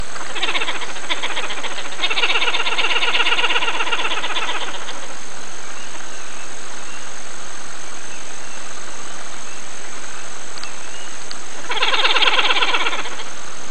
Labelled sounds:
Pied-billed Grebe (Podilymbus podiceps)
- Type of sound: song
- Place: Petrolândia, Santa Catarina, Brazil
- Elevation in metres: 460
- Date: 2011-02-26 12:10